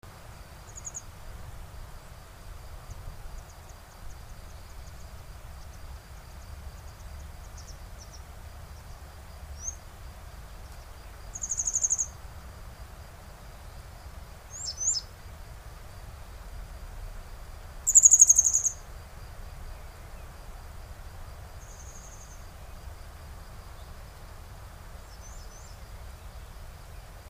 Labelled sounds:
Grey Wagtail (Motacilla cinerea)
- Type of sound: call, song
- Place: Selva de Irati, Spain
- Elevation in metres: 800
- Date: 2017-04-28